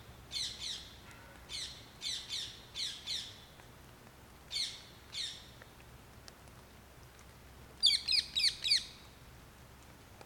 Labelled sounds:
Rose-ringed Parakeet (Psittacula krameri)